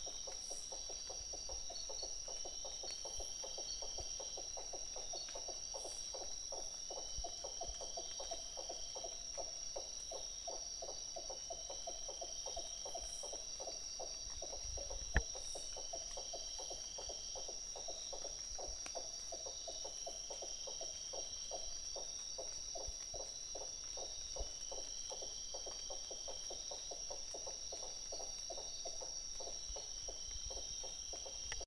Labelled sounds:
Sumba Boobook (Ninox rudolfi)
- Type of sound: song